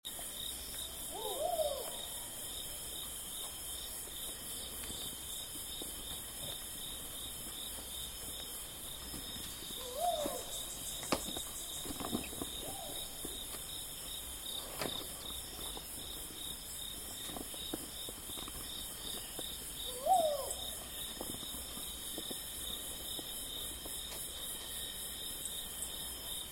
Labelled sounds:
African Wood Owl (Strix woodfordii)
- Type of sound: call
- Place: Mabira forest, Mukono, Central Region, Uganda
- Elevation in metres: 1300
- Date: 2012-06-05 22:30